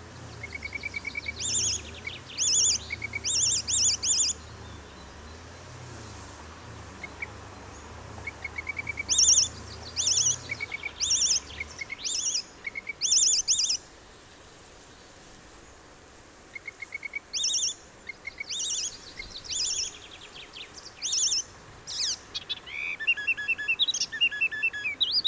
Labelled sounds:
Icterine Warbler (Hippolais icterina)
- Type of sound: song